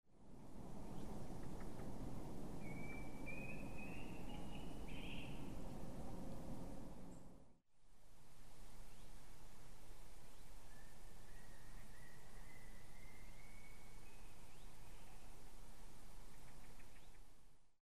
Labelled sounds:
Eurasian Pygmy Owl (Glaucidium passerinum)
- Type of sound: call
- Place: Akcja Siemianowka Bird Ringing Station (near Siemianowka), Podlaskie Voivodeship, Poland
- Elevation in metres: 150
- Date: 2020-09-13 18:30